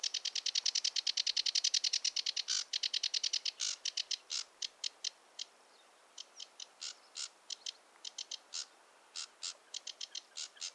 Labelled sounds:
Sedge Warbler (Acrocephalus schoenobaenus)
- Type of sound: song
- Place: Lawki Swamp, Biebrzanski NP, Gmina Trzcianne (near Stójka), moniecki, podlaskie, Poland
- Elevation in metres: 100
- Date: 2020-06-15 11:00
- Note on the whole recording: final phrases in fly